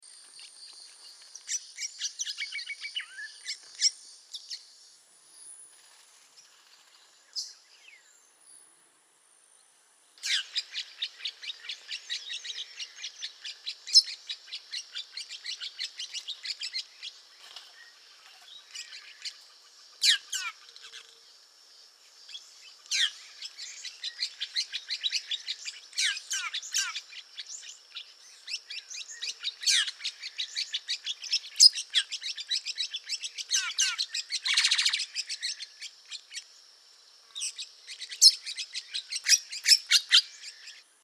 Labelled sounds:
Blue-grey Saltator (Saltator coerulescens)
- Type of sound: call, song
- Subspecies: azarae
- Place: Barba Azul Nature Reserve, Beni, Bolivia
- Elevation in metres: 150
- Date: 2021-11-12 10:26